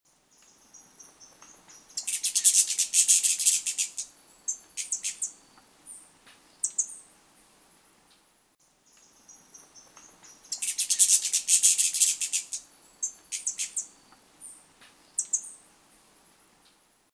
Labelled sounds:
Flame-faced Tanager (Tangara parzudakii)
- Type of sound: call
- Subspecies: lunigera
- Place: Esmeraldas: San Vicente Alto, Cordillera de Lachas, Cotacachi-Cayapas Ecological Reserve, Ecuador
- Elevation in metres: 1750
- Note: Moore et al. 2013: Bird Sounds of Ecuador DVD Pair. Same birds as previous cut.. Looped once